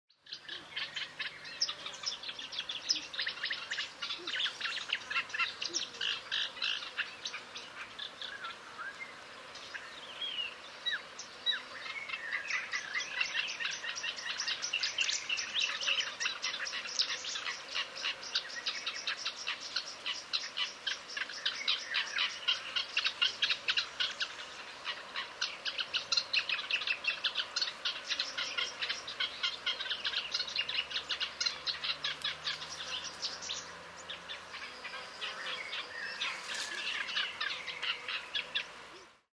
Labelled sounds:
African Reed Warbler (Acrocephalus baeticatus)
- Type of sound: song
- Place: Wakkerstroom area, Kwazulu-Natal, South Africa
- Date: 2014-11-06 11:00